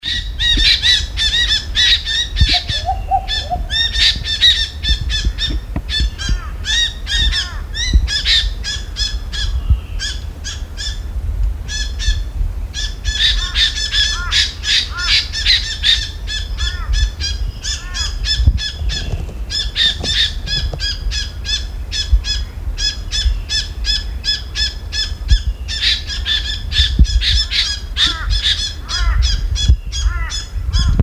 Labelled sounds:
Lewin's Honeyeater (Meliphaga lewinii)
- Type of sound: call, song
- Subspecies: amphochlora
- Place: Coominglah Forest, North Burnett Regional, Queensland, Australia
- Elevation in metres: 500
- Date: 1998-04-22 09:00